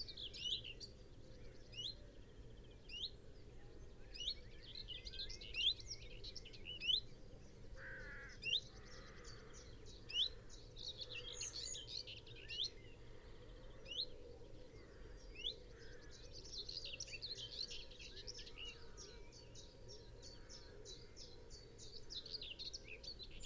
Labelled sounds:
Common Chiffchaff (Phylloscopus collybita)